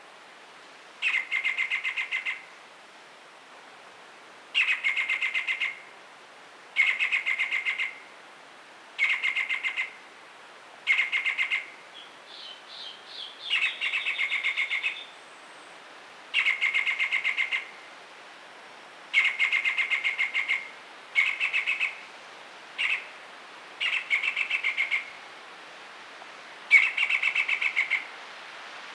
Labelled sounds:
Goeldi's Antbird (Percnostola goeldii)
- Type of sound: alarm call